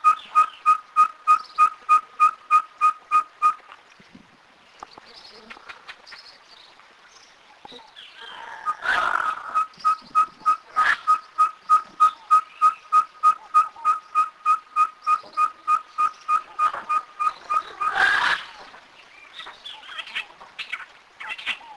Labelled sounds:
Ferruginous Pygmy Owl (Glaucidium brasilianum)
- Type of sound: song